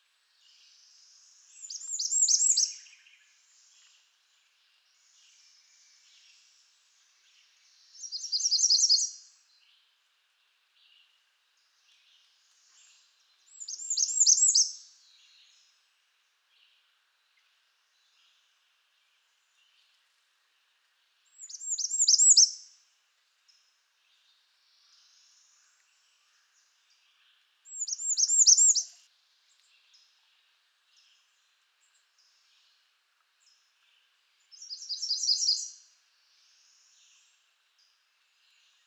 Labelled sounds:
American Redstart (Setophaga ruticilla)
- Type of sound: song